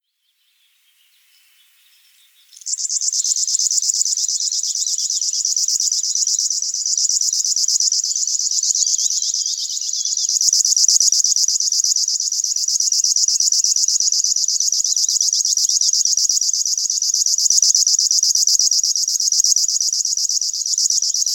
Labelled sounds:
River Warbler (Locustella fluviatilis)
- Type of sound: song
- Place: Netherlands Kandelaar, Zuid-Holland, Netherlands
- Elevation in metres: 0
- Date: 2012-05-22 21:00